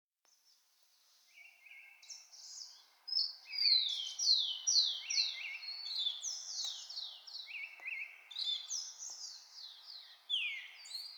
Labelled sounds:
Rufous-collared Sparrow (Zonotrichia capensis)
- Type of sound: song
- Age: adult
- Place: JOSE FERNANDEZ SALVADOR Y Oe7 (near Quito), Distrito Metropolitano de Quito, Pichincha, Ecuador
- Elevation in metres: 2800
- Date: 2021-01-27 04:30
- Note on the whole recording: Recording in the city